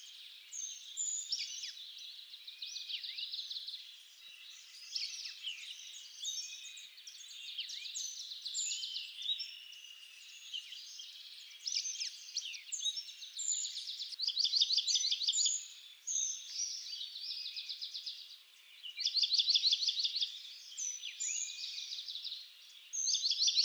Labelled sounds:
Brown Creeper (Certhia americana)
- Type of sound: song